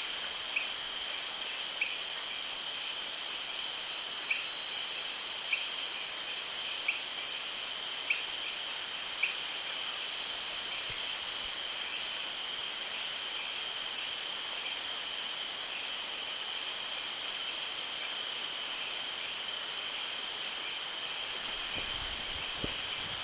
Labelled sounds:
Golden-crowned Spadebill (Platyrinchus coronatus)
- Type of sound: song